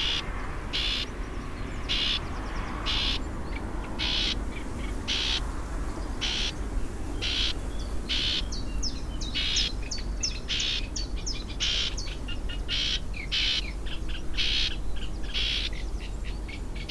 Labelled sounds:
Common Whitethroat (Curruca communis)
- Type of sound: alarm call